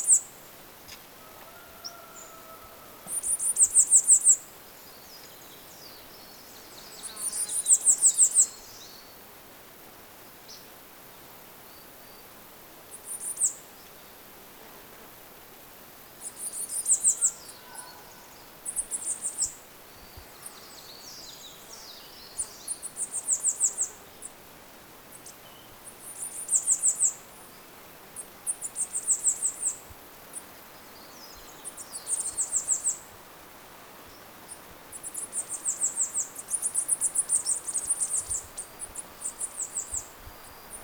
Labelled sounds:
Bananaquit (Coereba flaveola)
- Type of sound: song